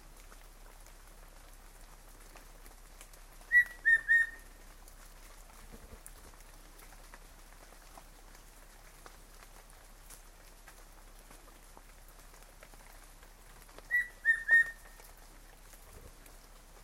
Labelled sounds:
Bay Antpitta (Grallaria capitalis)
- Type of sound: song